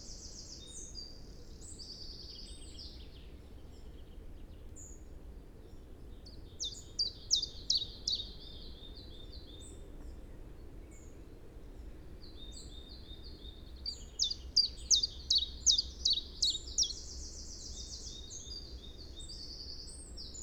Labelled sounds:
Common Chiffchaff (Phylloscopus collybita)
- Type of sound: song